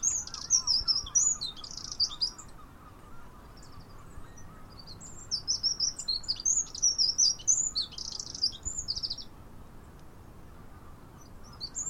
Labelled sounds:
Eurasian Wren (Troglodytes troglodytes)
- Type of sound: song